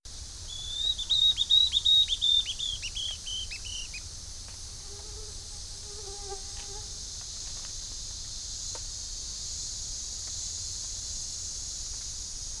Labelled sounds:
Spotted Antbird (Hylophylax naevioides)
- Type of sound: call, song
- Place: Pipeline Road, Soberania National Park, Panama
- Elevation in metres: 70
- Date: 2017-06-28 09:03